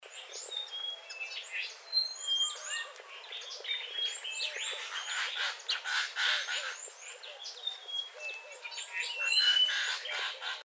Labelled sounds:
Brown-throated Wattle-eye (Platysteira cyanea)
- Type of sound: song
- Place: Coagri, Quinhámel, Biombo, Guinea-Bissau
- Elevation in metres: 10
- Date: 2019-03-08
- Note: The descending high pitched whistle. Present and heard quite often. Maybe Oriole Warbler? Editing: High-pass filter, some amplification. Equipment: Olympus WS-822 digital recorder with internal microphone